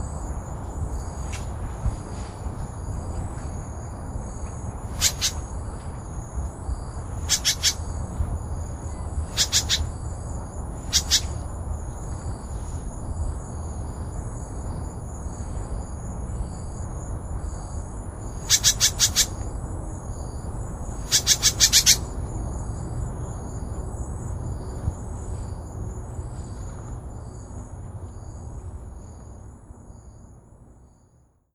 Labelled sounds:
Little Spiderhunter (Arachnothera longirostra)
- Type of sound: call